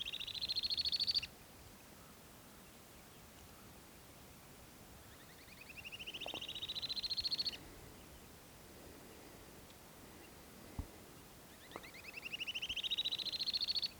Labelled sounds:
White-chinned Thistletail (Asthenes fuliginosa)
- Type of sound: song